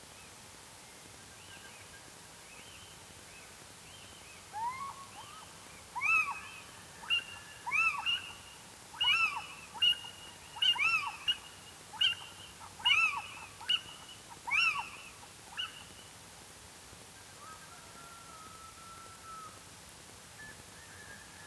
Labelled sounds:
Little Owl (Athene noctua)